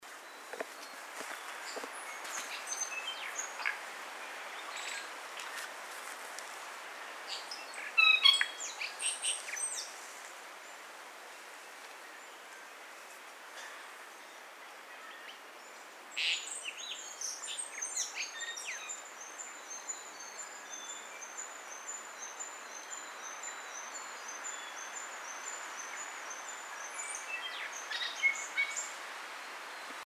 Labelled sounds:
Tui (Prosthemadera novaeseelandiae)
- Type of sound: song
- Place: Ulva Island, New Zealand
- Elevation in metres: 50
- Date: 2014-11-23 16:30